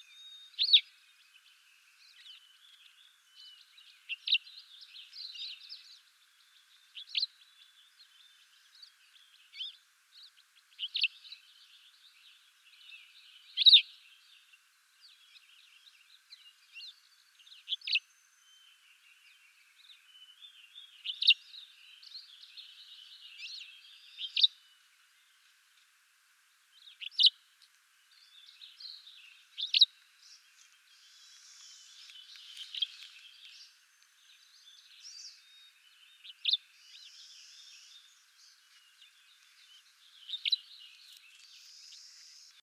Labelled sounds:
Cassin's Finch (Haemorhous cassinii)
- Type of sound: call